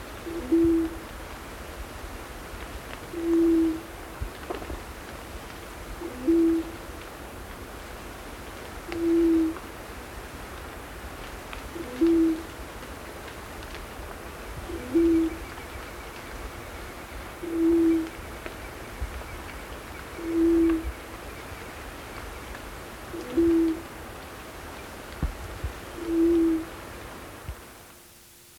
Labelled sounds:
White-throated Quail-Dove (Zentrygon frenata)
- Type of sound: song